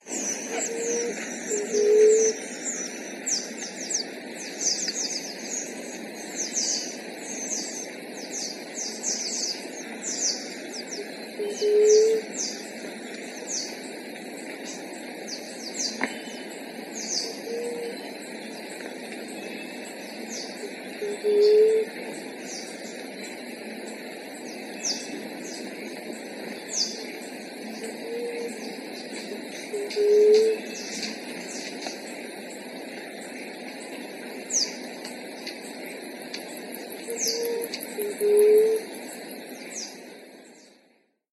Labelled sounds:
White-tipped Dove (Leptotila verreauxi)
- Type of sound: song
- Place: Bellavista, Tandayapa, Ecuador
- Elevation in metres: 2300
- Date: 2013-03-03 16:00